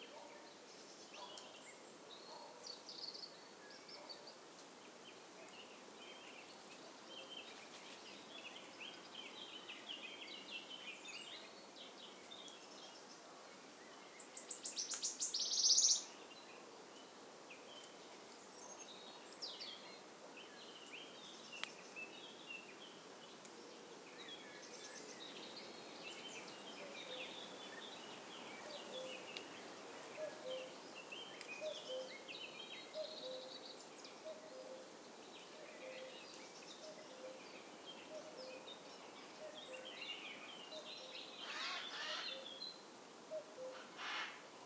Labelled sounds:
Wood Warbler (Phylloscopus sibilatrix)
- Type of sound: song